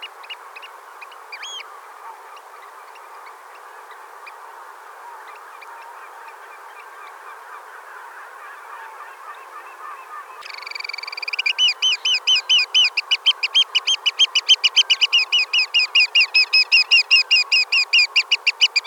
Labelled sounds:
Eurasian Oystercatcher (Haematopus ostralegus)
- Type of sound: call